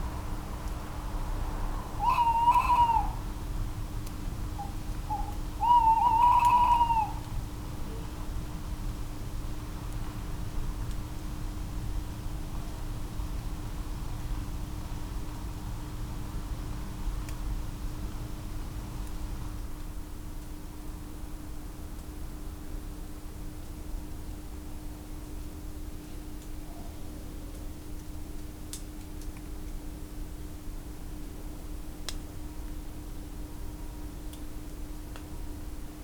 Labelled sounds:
Tawny Owl (Strix aluco)
- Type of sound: call
- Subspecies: aluco
- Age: adult
- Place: Ryedale District, (near Helperthorpe), North Yorkshire, England, United Kingdom
- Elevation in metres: 90
- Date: 2020-11-20 17:18
- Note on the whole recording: Tawny owl call ... dpa 4060s on clothes pegs clipped to bag in crook of tree to Zoom F6 ... taken from extended recording ... background noise from ... traffic ... working farm ... central heating ... rain